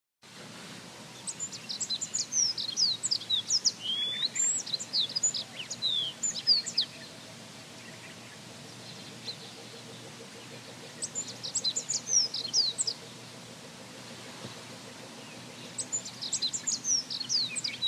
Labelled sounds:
Arabian Serin (Crithagra rothschildi)
- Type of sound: song
- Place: Al-Disah, Tabuk Province, Saudi Arabia
- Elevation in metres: 550
- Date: 2016-01-05 09:00